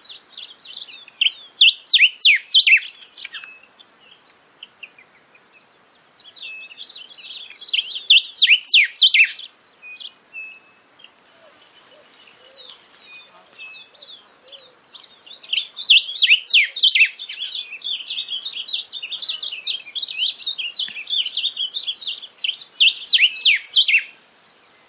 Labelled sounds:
Golden-billed Saltator (Saltator aurantiirostris)